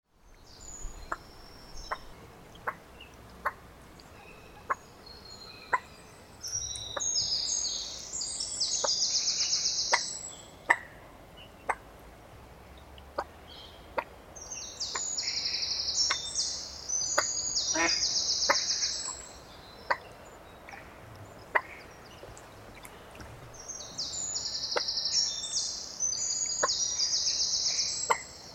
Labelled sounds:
Common Moorhen (Gallinula chloropus)
- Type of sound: call
- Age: adult, juvenile
- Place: Haagse Bos W, Den Haag, ZH, Netherlands
- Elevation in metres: 0
- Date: 2014-06-15 05:50